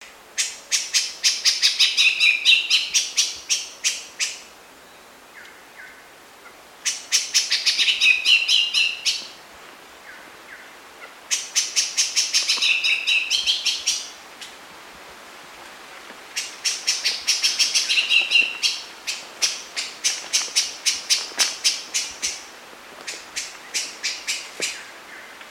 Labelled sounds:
Red-crowned Ant Tanager (Habia rubica)
- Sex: male
- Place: Peruíbe, Peruíbe, São Paulo, Brazil
- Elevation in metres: 30
- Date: 2018-04-11 07:30